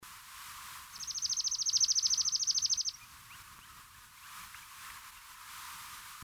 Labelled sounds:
Chipping Sparrow (Spizella passerina)
- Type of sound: song
- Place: Wawatam Township (near Mackinaw City), Emmet County, Michigan, United States
- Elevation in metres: 200
- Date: 2016-04-29 10:03